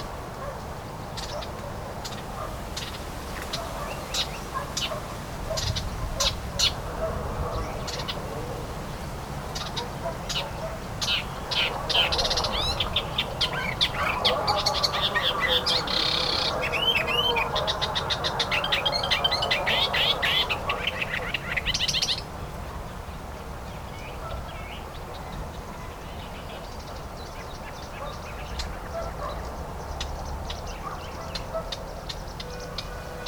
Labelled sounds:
Thick-billed Warbler (Arundinax aedon)
- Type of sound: song